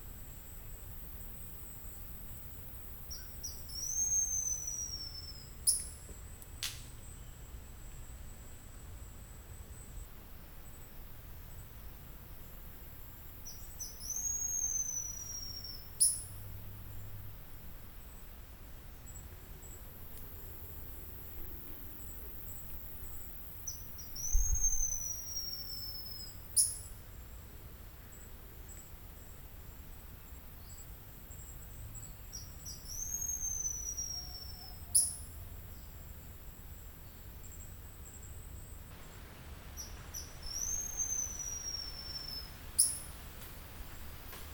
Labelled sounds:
Red-capped Manakin (Ceratopipra mentalis)